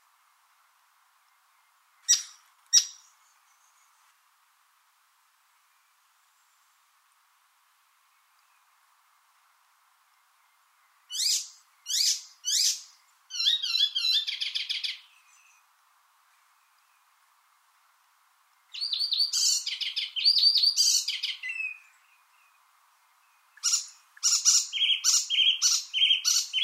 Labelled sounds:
Icterine Warbler (Hippolais icterina)
- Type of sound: song